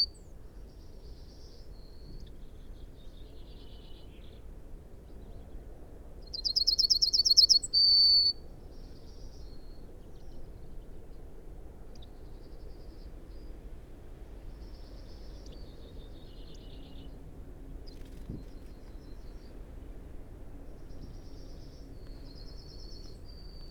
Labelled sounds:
Yellowhammer (Emberiza citrinella)
- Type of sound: song